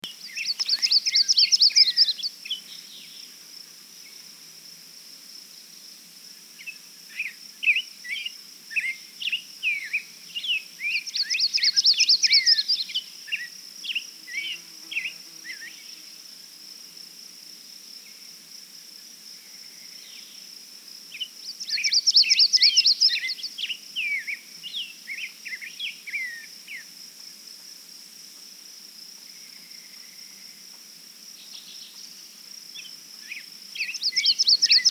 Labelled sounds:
Virginia's Warbler (Leiothlypis virginiae)
- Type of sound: song
- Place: Horsetooth Mountain, Larimer County, Colorado, United States
- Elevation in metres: 2100
- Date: 2017-06-01 09:33